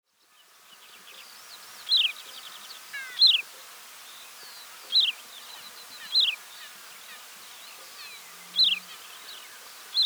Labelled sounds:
Horsfield's Bronze Cuckoo (Chrysococcyx basalis)
- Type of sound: call
- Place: Rushy Lagoon, Dorset Council, Tasmania, Australia
- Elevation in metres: 50
- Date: 2019-10-09 11:00